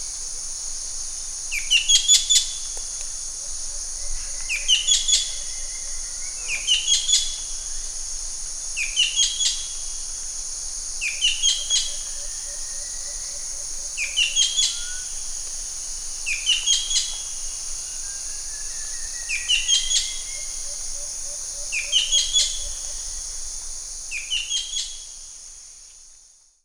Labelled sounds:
Winchell's Kingfisher (Todiramphus winchelli)
- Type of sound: call